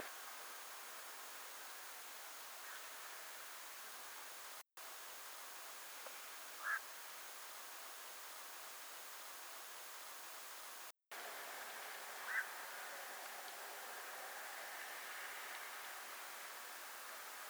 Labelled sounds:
Black-crowned Night Heron (Nycticorax nycticorax)
- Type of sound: nocturnal flight call
- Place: Solsonès (near Solsona), Lleida, Catalunya, Spain
- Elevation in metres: 700
- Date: 2021-01-21 21:30